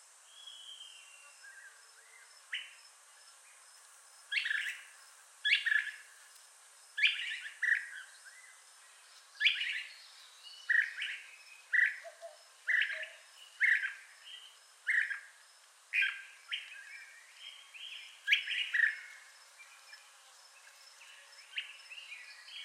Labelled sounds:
Brown-crested Flycatcher (Myiarchus tyrannulus)